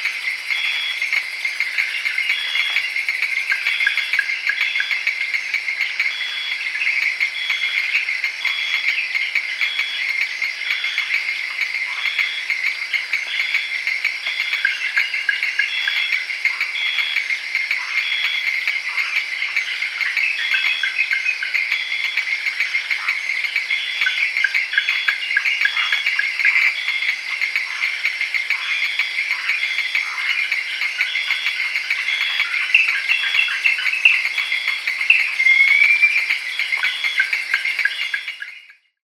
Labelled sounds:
Solomons Frogmouth (Rigidipenna inexpectata)
- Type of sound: call